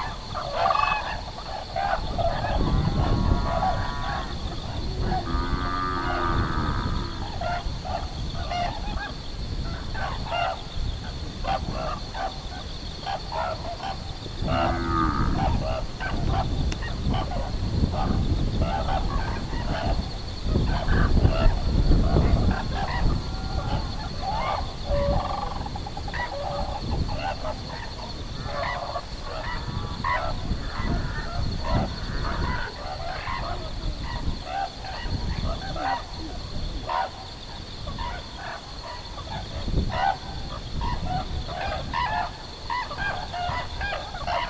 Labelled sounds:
Brolga (Antigone rubicunda)